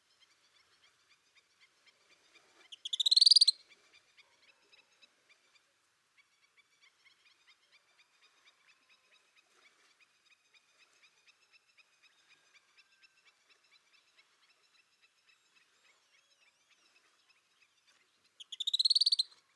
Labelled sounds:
Tropical Kingbird (Tyrannus melancholicus)
- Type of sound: song